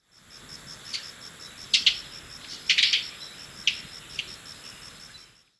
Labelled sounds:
Spectacled Spiderhunter (Arachnothera flavigaster)
- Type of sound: flight call
- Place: Papar, Bahagian Pantai Barat, Sabah, Malaysia
- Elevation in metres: 260
- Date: 2011-11-03 08:00